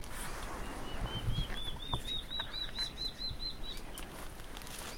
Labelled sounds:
Crescent-faced Antpitta (Grallaricula lineifrons)
- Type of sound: song
- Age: adult
- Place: Cerro Acanama, near radio towers. San Lucas, Loja, Loja, Ecuador
- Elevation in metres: 3200
- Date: 2020-01-27 07:21